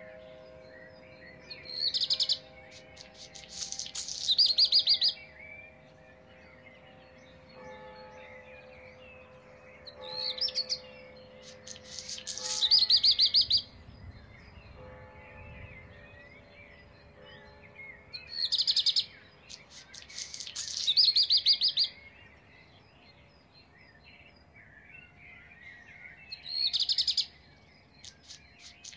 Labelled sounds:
Black Redstart (Phoenicurus ochruros)
- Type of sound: song